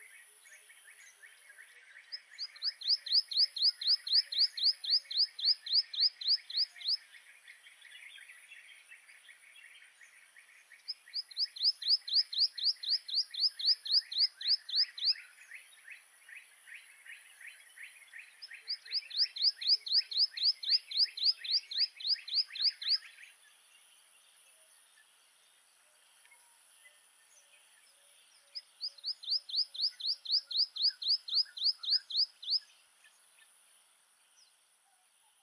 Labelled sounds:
Lemon-bellied Crombec (Sylvietta denti)
- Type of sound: song